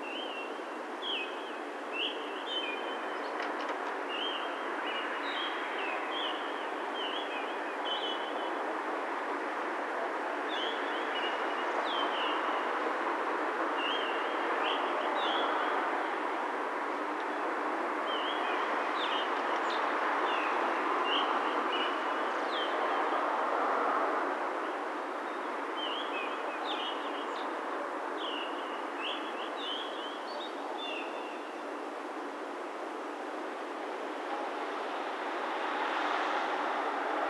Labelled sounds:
Austral Thrush (Turdus falcklandii)